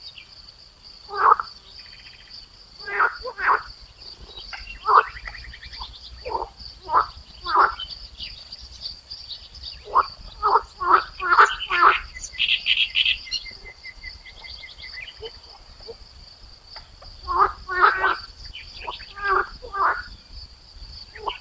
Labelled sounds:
Great Reed Warbler (Acrocephalus arundinaceus)
- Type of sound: song